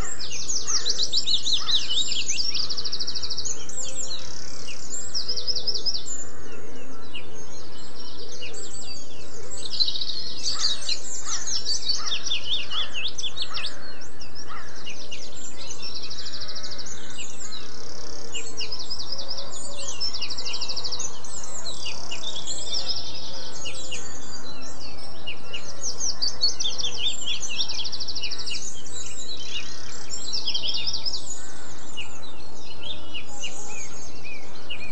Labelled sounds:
Willow Warbler (Phylloscopus trochilus)
- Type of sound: song